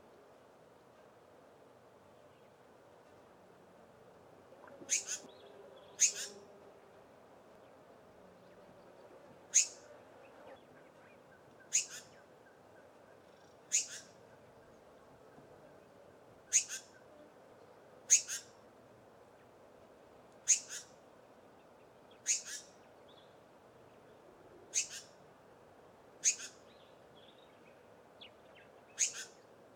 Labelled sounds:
Blue-mantled Crested Flycatcher (Trochocercus cyanomelas)
- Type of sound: song